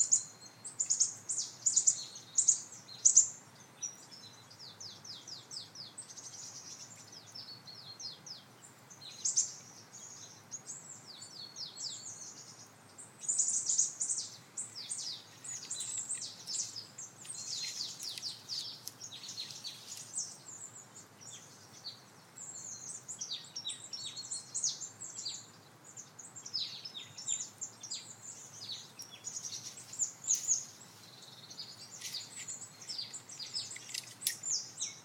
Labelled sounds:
Marsh Tit (Poecile palustris)
- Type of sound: call